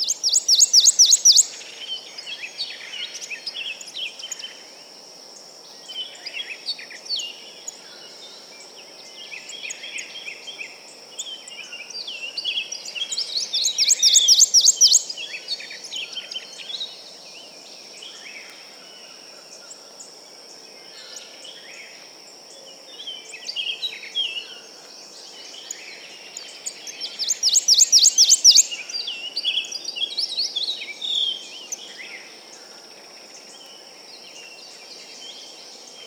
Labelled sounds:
Prothonotary Warbler (Protonotaria citrea)
- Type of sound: song